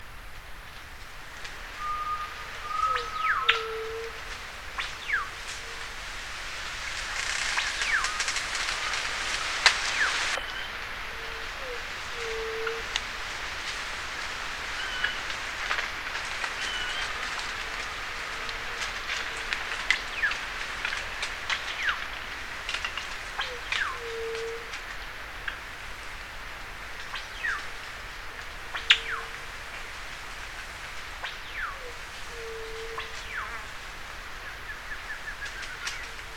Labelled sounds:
Bare-faced Curassow (Crax fasciolata)
- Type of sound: call
- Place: Pantanal, Pixaim area, Mato Grosso, Brazil
- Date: 2005-07-31 09:00
- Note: ID certainty 90%. (Archiv. tape 379 side A track 3 seq. A)